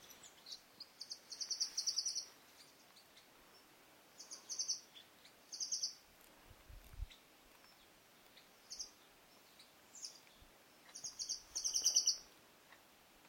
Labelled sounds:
Beautiful Nuthatch (Sitta formosa)
- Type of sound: call
- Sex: male
- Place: Mayodia Pass, Arunachal Pradesh, India
- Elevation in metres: 2400
- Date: 2015-11-24 12:00